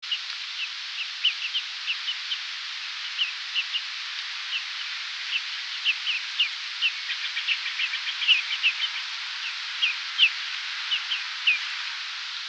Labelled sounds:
Western Bluebird (Sialia mexicana)
- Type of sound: call
- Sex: female, male
- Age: adult
- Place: Camp Polk Meadow Preserve, Sisters, Deschutes County, Oregon, United States
- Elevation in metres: 900
- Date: 2020-02-29 14:05